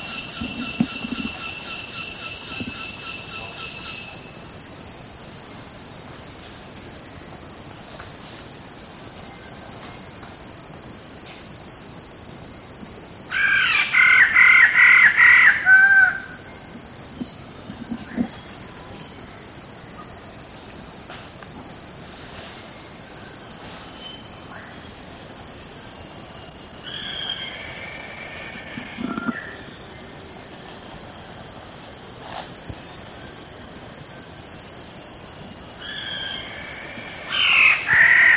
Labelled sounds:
Standardwing (Semioptera wallacii)
- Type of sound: song